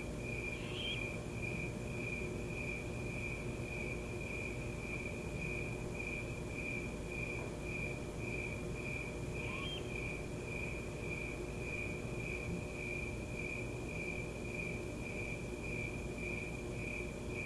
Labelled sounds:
Great Horned Owl (Bubo virginianus)
- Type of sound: begging call